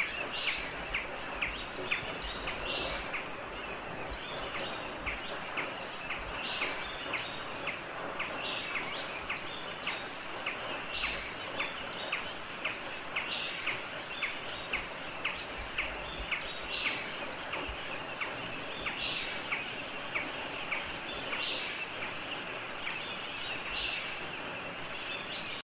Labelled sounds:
Rufous-vented Tapaculo (Scytalopus femoralis)
- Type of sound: song